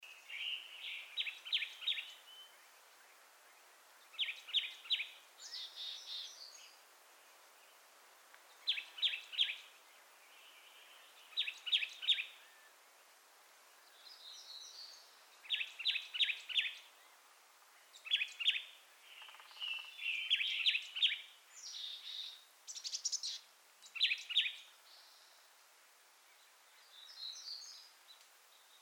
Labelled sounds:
Oak Titmouse (Baeolophus inornatus)
- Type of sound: song
- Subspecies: affabilis
- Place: Santa Ana River Valley, San Bernardino Mountains, United States
- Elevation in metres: 1600
- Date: 2000-06-01 09:30
- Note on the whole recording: individual No 2 recorded on this date